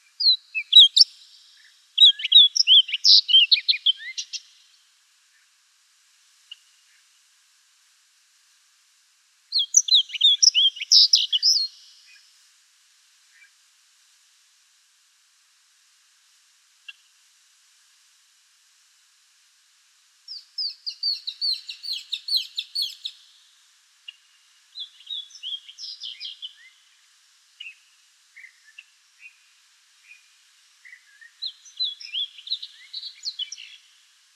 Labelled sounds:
Orchard Oriole (Icterus spurius)